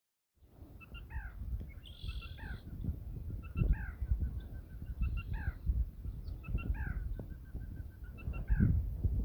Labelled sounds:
Black Rail (Laterallus jamaicensis)
- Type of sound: song
- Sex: male
- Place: Rio Hondo, Cameron County, Texas, United States
- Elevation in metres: 0
- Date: 2020-03-23 10:15
- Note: In short marsh vegetation (saltwort and sea ox-eye daisy). Single individual singing. Recording trimmed slightly, but otherwise unmodified